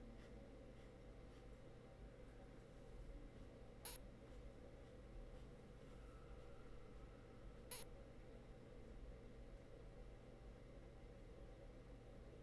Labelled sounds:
Blunt Plump Bush-cricket (Isophya obtusa)
- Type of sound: calling song
- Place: Pleven hostel, Bulgaria
- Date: 2007-06-22 20:50